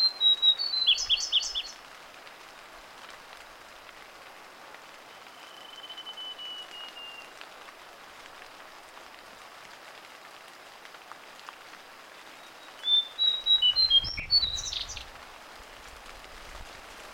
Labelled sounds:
Lesser Shortwing (Brachypteryx leucophris)
- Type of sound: song